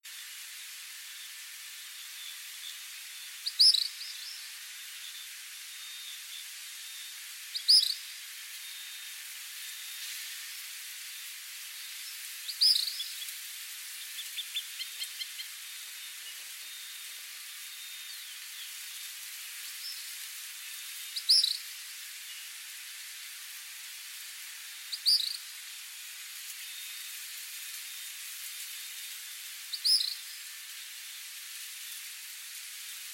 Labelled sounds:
Grey Kingbird (Tyrannus dominicensis)
- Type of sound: song
- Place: Ciego de Ávila, Cuba
- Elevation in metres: 10
- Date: 2019-04-18 06:32
- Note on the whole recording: Recorded using iPhone 5s. High pass filter applied at 1750mhz and then amplified 20dB. Bird singing from edge of thick coastal scrub, approx 40m away from recorder